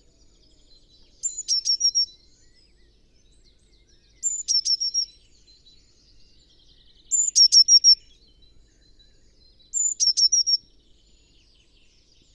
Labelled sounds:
Eurasian Blue Tit (Cyanistes caeruleus)
- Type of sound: call